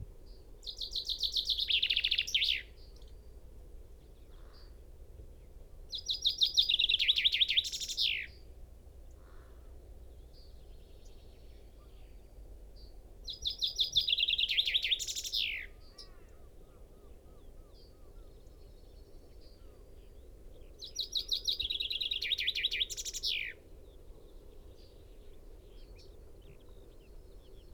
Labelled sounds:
Common Chaffinch (Fringilla coelebs)
- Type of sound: song